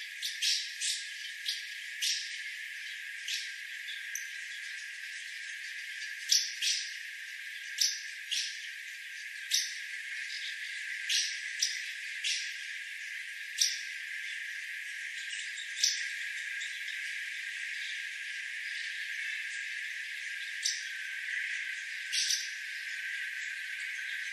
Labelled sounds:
Common House Martin (Delichon urbicum)